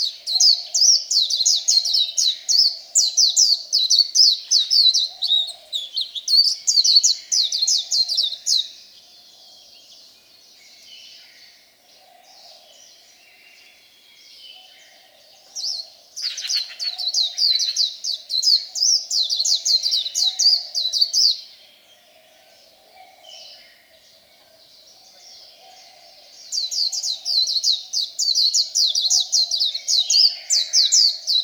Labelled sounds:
Swinhoe's White-eye (Zosterops simplex)